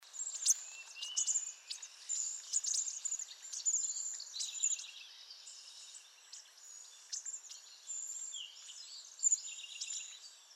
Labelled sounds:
American Bushtit (Psaltriparus minimus)
- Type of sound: call
- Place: Mesa El Campanero, Yécora, Sonora, Mexico
- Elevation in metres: 2100
- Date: 2018-07-30 06:49
- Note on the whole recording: variety of calls and "song"; calls from a flock of about ten birds; interval shortened at 0:41